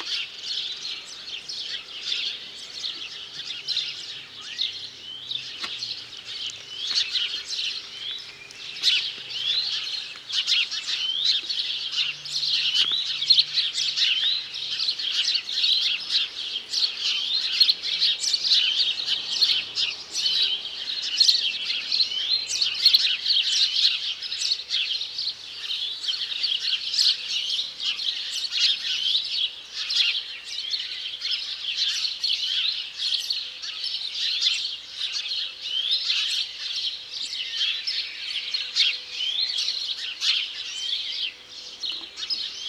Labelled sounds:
Italian Sparrow (Passer italiae)